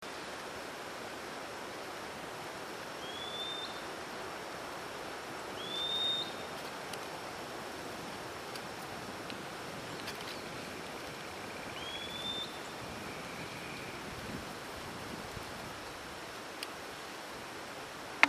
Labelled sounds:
Southern Beardless Tyrannulet (Camptostoma obsoletum)
- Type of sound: call
- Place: Palma Sola, Santa Catarina, Brazil
- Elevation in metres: 850
- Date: 2013-09-12 12:00